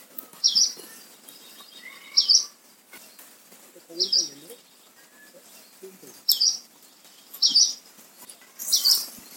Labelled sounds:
Hume's Leaf Warbler (Phylloscopus humei)
- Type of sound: call
- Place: Marble Lake, Barria, Purulia, West Bengal, India
- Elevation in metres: 550
- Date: 2019-11-17 09:00